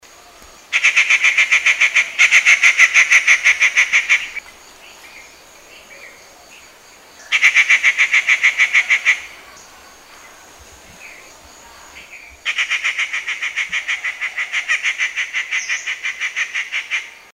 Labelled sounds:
Rufous Treepie (Dendrocitta vagabunda)
- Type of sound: call
- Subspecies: vagabunda
- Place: Wildgrass Lodge, Golaghat, Assam, India
- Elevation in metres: 90
- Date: 2012-11-25 11:30
- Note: In a stand of bamboo behind the lodge after playback of XC116855